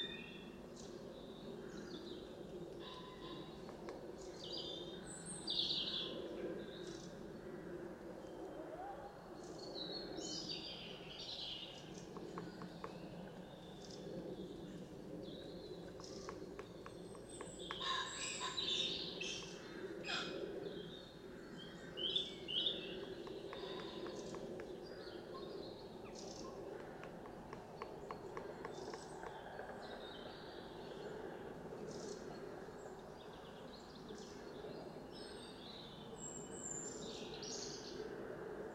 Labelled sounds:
European Green Woodpecker (Picus viridis)